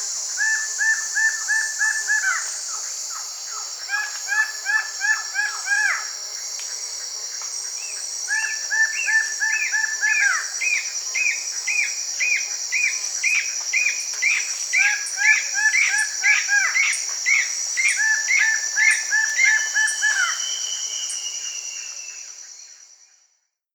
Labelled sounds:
Brown Nunlet (Nonnula brunnea)
- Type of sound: song